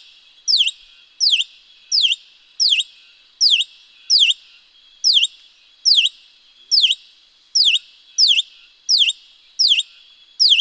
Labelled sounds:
Orange-throated Tanager (Wetmorethraupis sterrhopteron)
- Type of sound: dawn song